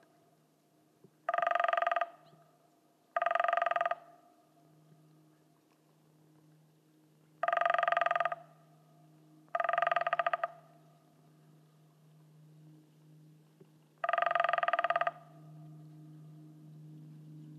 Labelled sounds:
Arizona Woodpecker (Leuconotopicus arizonae)
- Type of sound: drumming